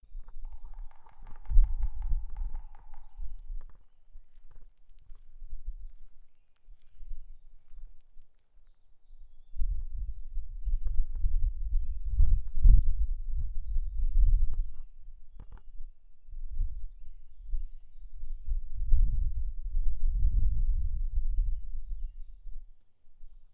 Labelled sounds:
Yellow-bellied Sapsucker (Sphyrapicus varius)
- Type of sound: drumming
- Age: adult
- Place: Selwyn (near Bridgenorth), Peterborough County, Ontario, Canada
- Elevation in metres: 260
- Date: 2020-04-18 09:00